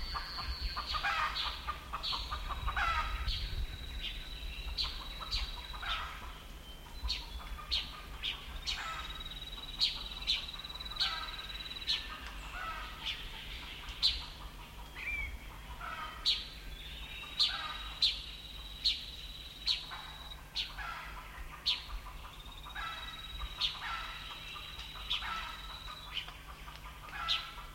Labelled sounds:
Red Junglefowl (Gallus gallus)
- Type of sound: call